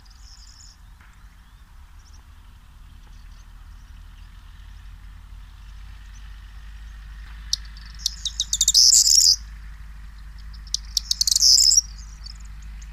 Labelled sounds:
Corn Bunting (Emberiza calandra)